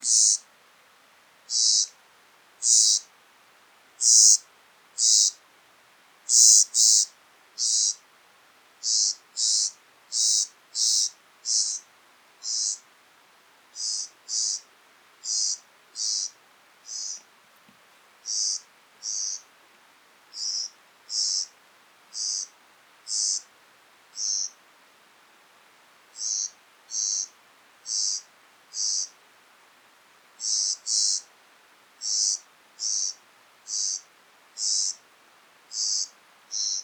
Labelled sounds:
Bewick's Wren (Thryomanes bewickii)
- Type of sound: call
- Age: adult
- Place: Big Pine, Inyo County, California, United States
- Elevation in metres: 1300
- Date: 2020-11-25 10:30